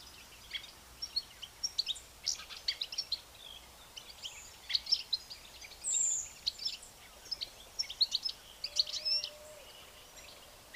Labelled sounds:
Redwing (Turdus iliacus)